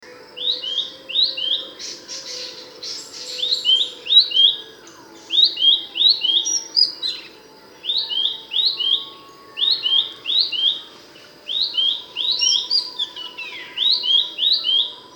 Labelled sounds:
Buff-breasted Babbler (Pellorneum tickelli)
- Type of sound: song
- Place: Cat Tien National Park, Cochinchina, Vietnam
- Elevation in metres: 70
- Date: 2013-01-01 06:21